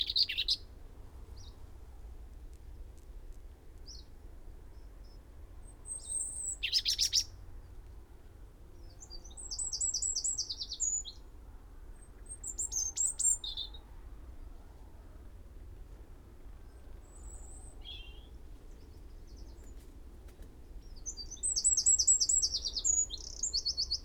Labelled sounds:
European Robin (Erithacus rubecula)
- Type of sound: song
- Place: Ryedale District (near Helperthorpe), North Yorkshire, England, United Kingdom
- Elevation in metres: 80
- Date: 2017-09-12 08:24